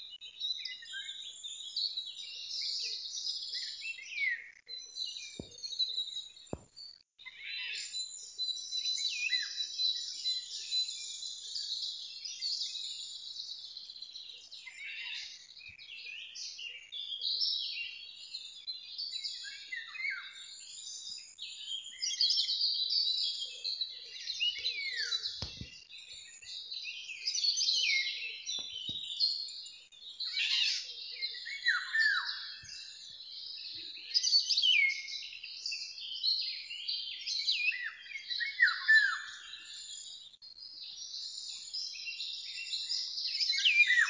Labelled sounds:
Eurasian Golden Oriole (Oriolus oriolus)
- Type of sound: song